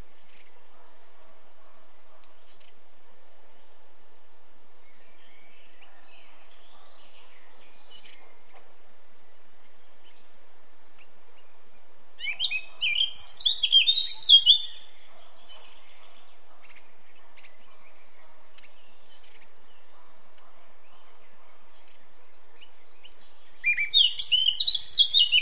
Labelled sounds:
Eurasian Blackcap (Sylvia atricapilla)
- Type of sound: song